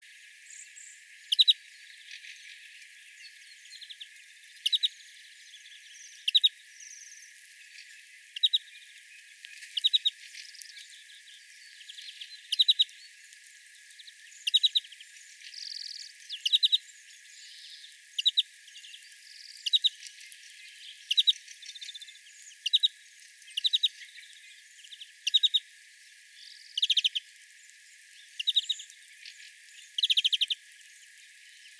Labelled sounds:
European Greenfinch (Chloris chloris)
- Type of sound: call, song
- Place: Cheboksary, gorod Cheboksary, Республика Чувашская - Чувашия, Russian Federation
- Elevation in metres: 190
- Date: 2014-04-14 09:00